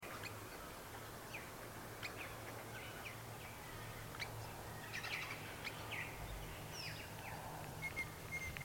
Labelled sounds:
Eastern Rosella (Platycercus eximius)
- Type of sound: call
- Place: Rhyll, Bass Coast Shire, Victoria, Australia
- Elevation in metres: 40
- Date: 2022-03-13 08:45
- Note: One or two birds calling from beside the main track